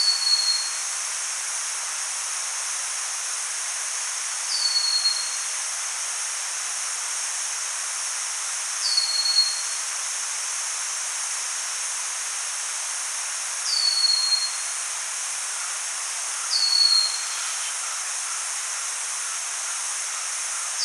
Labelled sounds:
Blue Whistling Thrush (Myophonus caeruleus)
- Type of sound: call